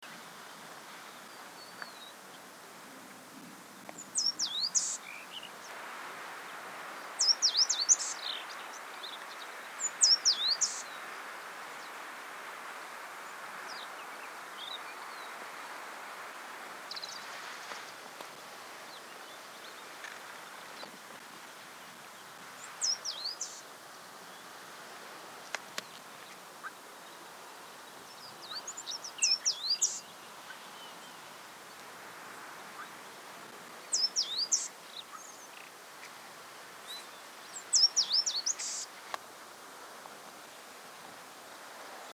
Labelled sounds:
Fairy Flycatcher (Stenostira scita)
- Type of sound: song
- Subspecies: saturatior
- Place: Benfontijn Gamereserve, Lejweleputswa, Free State, South Africa
- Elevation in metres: 1200
- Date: 2013-01-19